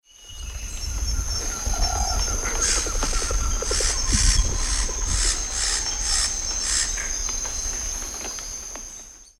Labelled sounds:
Band-backed Wren (Campylorhynchus zonatus)
- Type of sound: call
- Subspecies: brevirostris
- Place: Esmeraldas: Gualpi de Ónzole, Río Ónzole, Ecuador